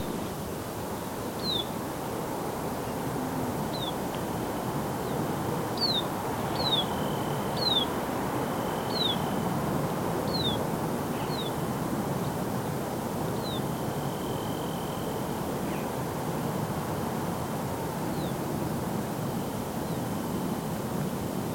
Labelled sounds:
Eurasian Siskin (Spinus spinus)
- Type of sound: flight call
- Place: "Sebe", Sagres, Vila do Bispo, Faro, Portugal
- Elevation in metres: 50
- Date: 2015-11-08 17:00